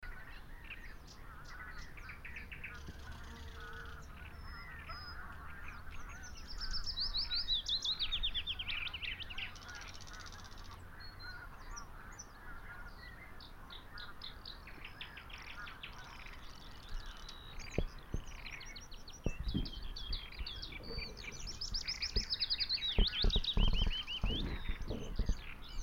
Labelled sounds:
Thrush Nightingale (Luscinia luscinia)
- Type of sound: song
- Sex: male
- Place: Gmina Świątki (near Kwiecewo), olsztyński, warmińsko-mazurskie, Poland
- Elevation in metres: 110
- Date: 2020-04-26 10:00